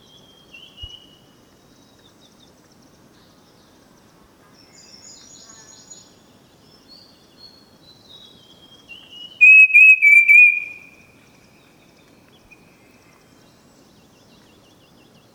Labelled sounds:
Cachar Wedge-billed Babbler (Stachyris roberti)
- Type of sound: song